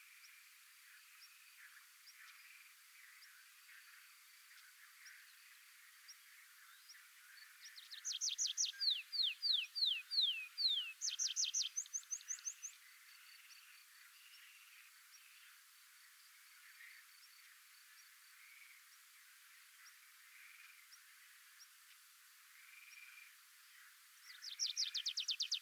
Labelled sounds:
Tree Pipit (Anthus trivialis)
- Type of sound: song